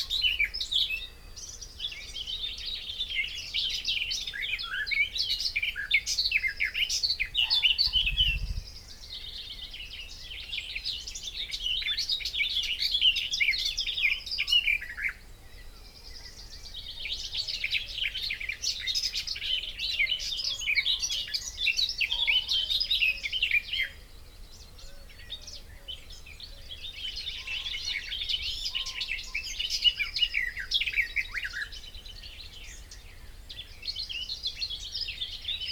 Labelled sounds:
Garden Warbler (Sylvia borin)
- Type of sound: song